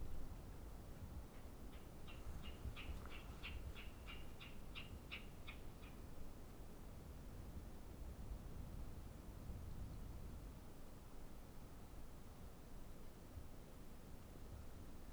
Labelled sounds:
Fuegian Snipe (Gallinago stricklandii)
- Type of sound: nocturnal flight call